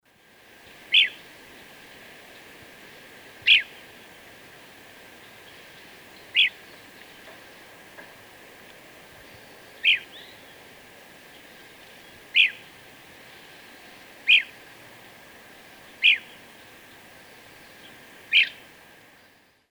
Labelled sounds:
White-crested Elaenia (Elaenia albiceps)
- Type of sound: call
- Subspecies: griseigularis
- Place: Pichincha: upper Chiriboga road, Ecuador
- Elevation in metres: 3200